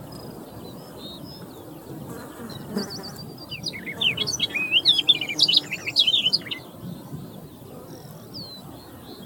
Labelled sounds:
Barred Warbler (Curruca nisoria)
- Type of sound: song
- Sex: male
- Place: Gmina Maszewo (near Darż), Powiat goleniowski, Zachodniopomorskie, Poland
- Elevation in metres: 50
- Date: 2021-05-13 12:30